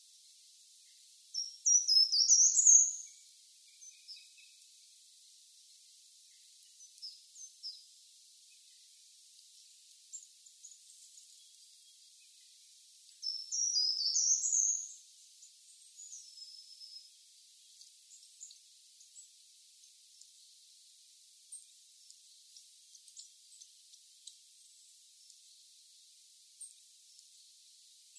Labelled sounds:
Short-toed Treecreeper (Certhia brachydactyla)
- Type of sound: song